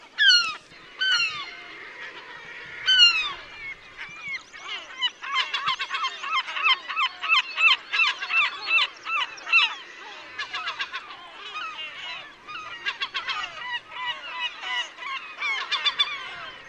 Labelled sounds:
European Herring Gull (Larus argentatus)
- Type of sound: call
- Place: Hornoya, Norway
- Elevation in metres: 0
- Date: 2012-06-24 08:00
- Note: Seabird colony